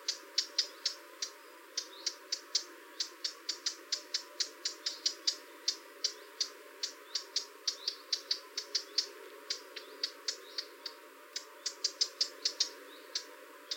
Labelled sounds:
Eurasian Blackcap (Sylvia atricapilla)